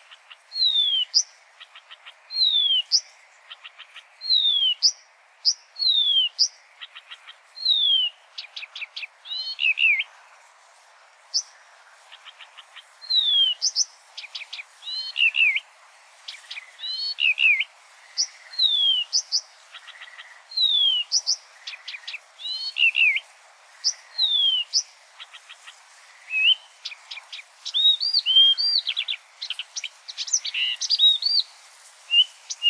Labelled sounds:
Blyth's Reed Warbler (Acrocephalus dumetorum)
- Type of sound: song